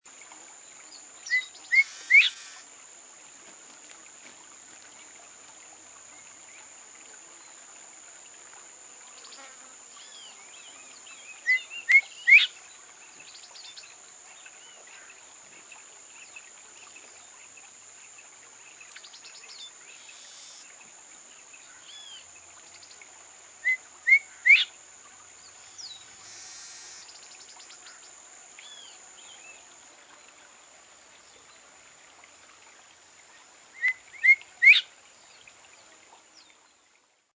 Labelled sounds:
Crested Bobwhite (Colinus cristatus)
- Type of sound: song
- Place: Roraima. RR-202, 180km N of Boa Vista, Brazil
- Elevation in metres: 95
- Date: 2001-07-14 15:20
- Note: Thick bushy vegetation along an igarapé running through open savanna